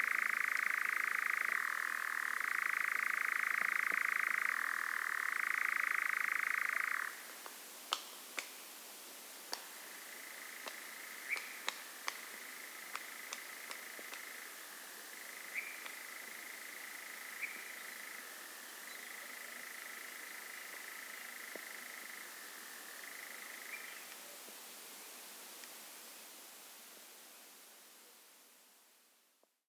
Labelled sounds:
European Nightjar (Caprimulgus europaeus)